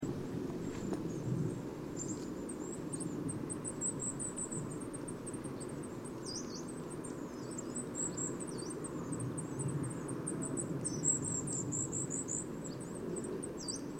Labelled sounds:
Goldcrest (Regulus regulus)
- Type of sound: call, flight call
- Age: adult
- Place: Chamrousse, Isère, Auvergne-Rhône-Alpes, France
- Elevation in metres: 1600
- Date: 2019-10-23 08:30